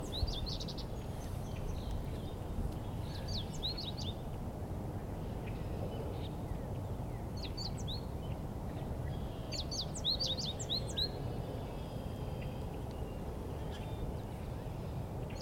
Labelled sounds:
American Goldfinch (Spinus tristis)
- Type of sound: song
- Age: adult
- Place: South Amboy, Middlesex County, New Jersey, United States
- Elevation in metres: 0
- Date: 2021-04-03 08:00